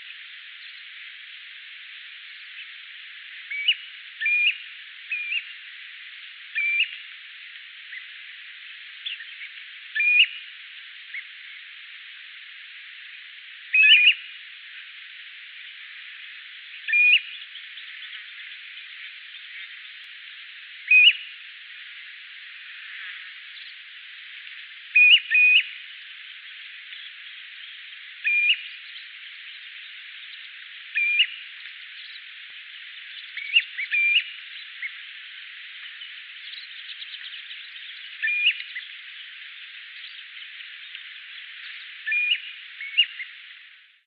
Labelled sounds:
Common Ringed Plover (Charadrius hiaticula)
- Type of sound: call